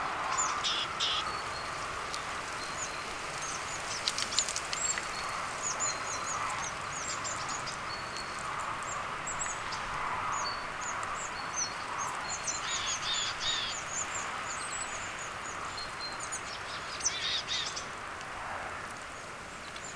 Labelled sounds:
Grey-headed Chickadee (Poecile cinctus)
- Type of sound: alarm call
- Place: Peltovaara, Gällivare, Norrbottens län, Sweden
- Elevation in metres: 480
- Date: 2017-04-04 17:15
- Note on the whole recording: Siberian tit (Poecile cinctus), Great tit (Parus major) and Willow tit (Poecile montanus) clearly seen at short distance from the recorder. Unclear if the Willow tit made any calls during the recording session